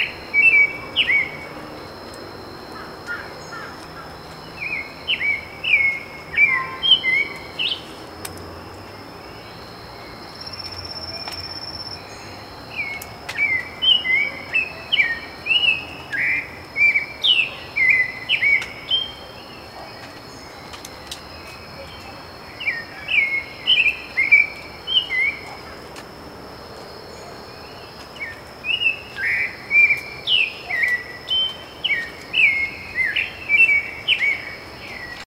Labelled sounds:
Clay-colored Thrush (Turdus grayi)